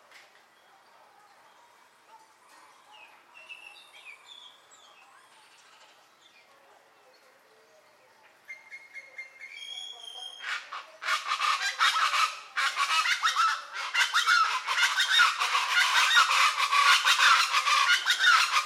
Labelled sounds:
Plain Chachalaca (Ortalis vetula)
- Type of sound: song